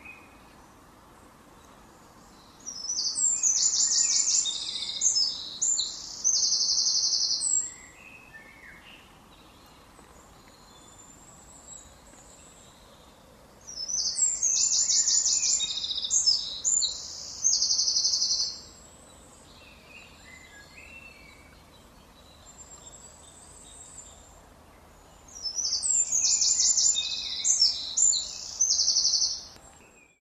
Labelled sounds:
Eurasian Wren (Troglodytes troglodytes)
- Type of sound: song